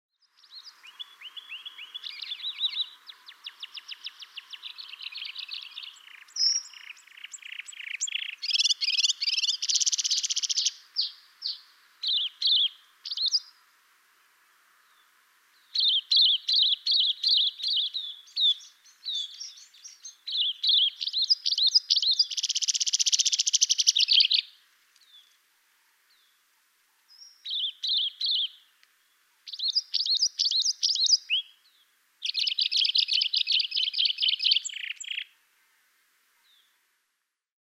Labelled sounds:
Protea Canary (Crithagra leucoptera)
- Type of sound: song
- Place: Cederberg Mountain area, Clanwilliam, Western Cape, South Africa
- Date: 2017-09-22 17:30